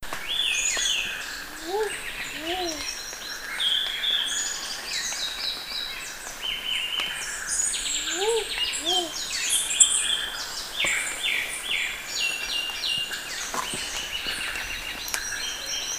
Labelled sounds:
Crested Quail-Dove (Geotrygon versicolor)
- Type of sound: song
- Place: Silver Hill Gap, St. Andrew, Jamaica
- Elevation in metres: 1050
- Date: 2010-04-13 17:29